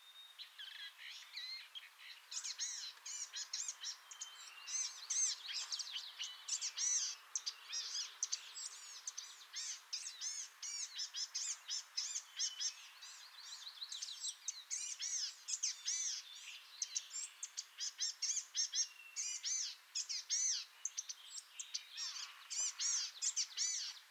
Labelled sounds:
Blue-grey Gnatcatcher (Polioptila caerulea)